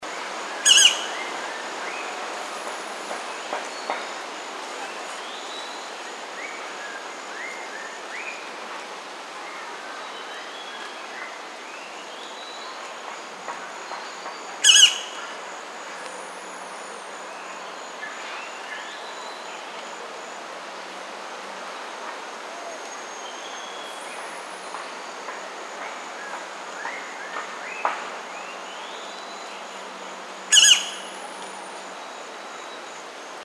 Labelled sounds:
Greater Yellownape (Chrysophlegma flavinucha)
- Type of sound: call
- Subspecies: wrayi
- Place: Bukit Fraser, border of Pahang and Selangor, Malaysia
- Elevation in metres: 1270
- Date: 2008-06-08 11:12
- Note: Construction noise in background